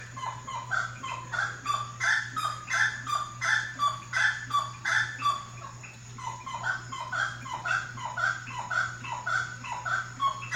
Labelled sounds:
Grey-cowled Wood Rail (Aramides cajaneus)
- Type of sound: song
- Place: El Valle de Antón, Coclé Province, Panama
- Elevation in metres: 600
- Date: 2020-11-22 18:14